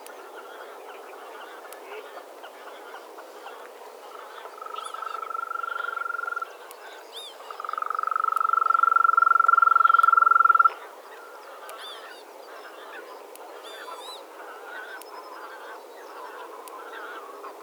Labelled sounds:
Green Toad (Bufotes viridis)
- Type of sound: advertisement call